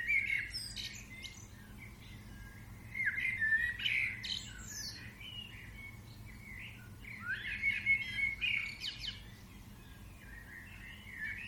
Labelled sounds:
Common Blackbird (Turdus merula)
- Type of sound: song